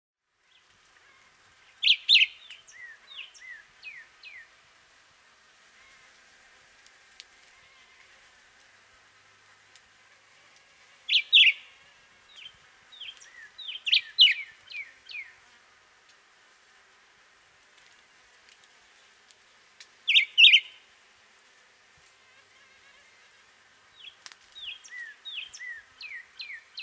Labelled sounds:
Black-whiskered Vireo (Vireo altiloquus)
- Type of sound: song
- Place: National Key Deer Refuge, No Name Key, Monroe Co., Florida, United States
- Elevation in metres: 0
- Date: 2014-05-25 09:09